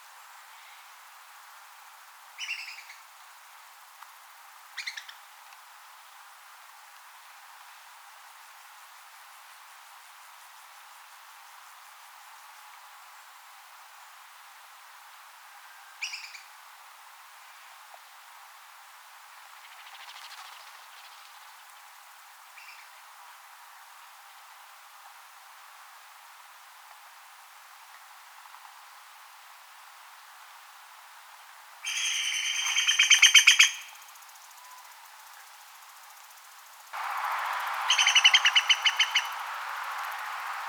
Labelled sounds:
Iberian Green Woodpecker (Picus sharpei)
- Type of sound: call, flight call
- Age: juvenile
- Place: Monchique, Monchique, Faro, Portugal
- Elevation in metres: 420
- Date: 2019-06-29 12:00
- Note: calls, wing sound and excitement calls of a juvenile after playback, recording compiled from 3 separate recordings of the same bird